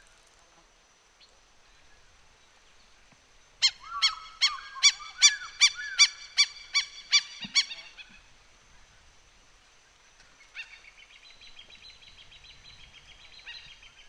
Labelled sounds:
African Wattled Lapwing (Vanellus senegallus)
- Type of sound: call